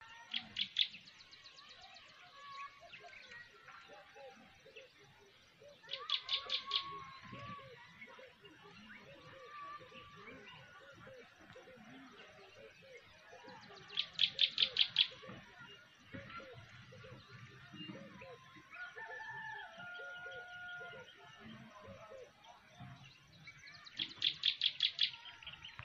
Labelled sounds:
Grey-backed Camaroptera (Camaroptera brevicaudata)
- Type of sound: call
- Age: adult
- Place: Mandegee farm, oloitoktok, Kenya
- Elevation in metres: 1500
- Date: 2022-01-14 18:15
- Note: foraging near the road